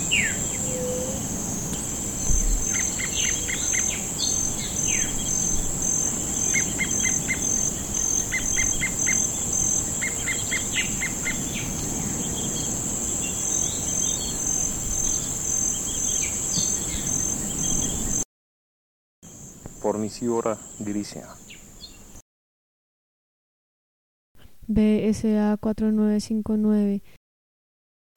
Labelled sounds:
Northern White-fringed Antwren (Formicivora intermedia)